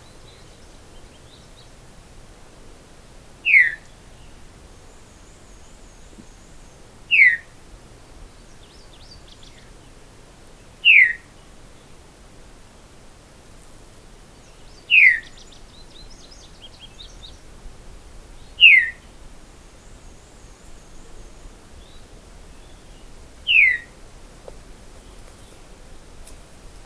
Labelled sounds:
Veery (Catharus fuscescens)
- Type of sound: call